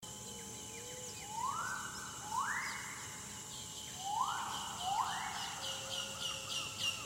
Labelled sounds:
Magnificent Riflebird (Ptiloris magnificus)
- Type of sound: call
- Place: Kuala Kencana, Kabupaten Mimika, Papua, Indonesia
- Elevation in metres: 110
- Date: 2014-10-13 08:30
- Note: The two up slurred notes (repeated). In forest, guessing it was sitting near canopy (bird not seen...)